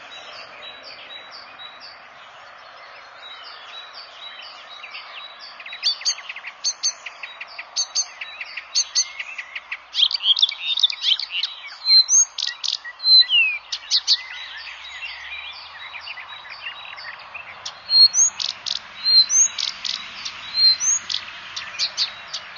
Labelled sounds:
Blyth's Reed Warbler (Acrocephalus dumetorum)